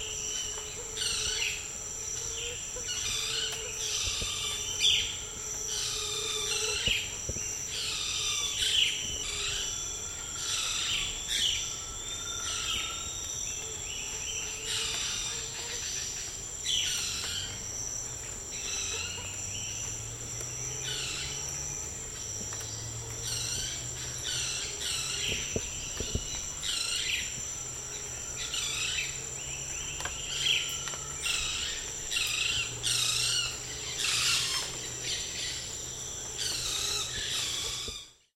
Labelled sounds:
Boat-billed Flycatcher (Megarynchus pitangua)
- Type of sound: call